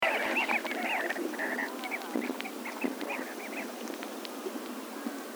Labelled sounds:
Chestnut-bellied Sandgrouse (Pterocles exustus)
- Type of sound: flight call
- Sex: male
- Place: Lala-Naliya Grassland Reserve, Kutch, Gujarat (approx location), India
- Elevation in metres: 80
- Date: 2013-01-30 07:55